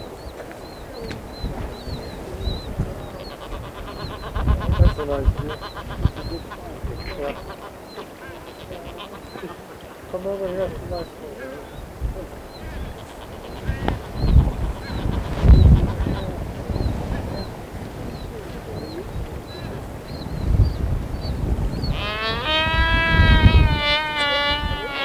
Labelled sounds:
Black-browed Albatross (Thalassarche melanophris)
- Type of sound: call